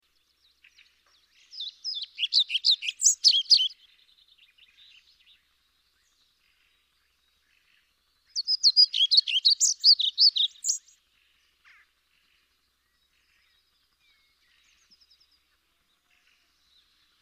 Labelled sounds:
European Pied Flycatcher (Ficedula hypoleuca)
- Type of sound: song
- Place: Källedalen, Fröstorp, Tibro, Västergötland, Sweden
- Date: 2007-05-12